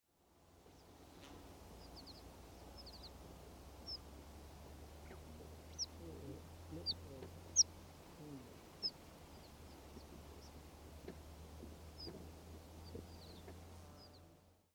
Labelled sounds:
Horned Lark (Eremophila alpestris)
- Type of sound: call
- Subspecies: brandti
- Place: Mankhan, Khovd, Mongolia
- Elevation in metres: 1300
- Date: 2022-09-04 06:00